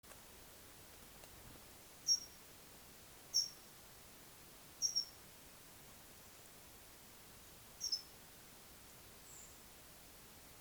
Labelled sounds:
Dunnock (Prunella modularis)
- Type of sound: call
- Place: Kiknursky District, Kirov Oblast, Russian Federation
- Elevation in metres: 130
- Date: 2020-08-30 06:00